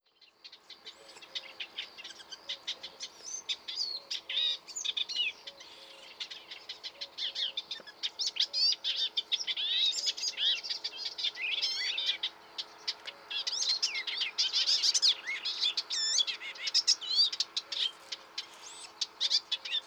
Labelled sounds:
Western Olivaceous Warbler (Iduna opaca)
- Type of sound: song
- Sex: male
- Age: adult
- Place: Bajo Guadalquivir (near Don Rodrigo), Sevilla, Andalucía, Spain
- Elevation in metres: 20
- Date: 2023-06-16 10:30